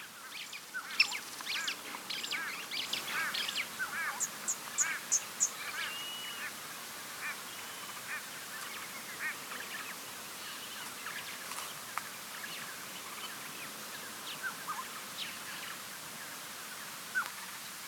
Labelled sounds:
Fire-fronted Bishop (Euplectes diadematus)
- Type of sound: song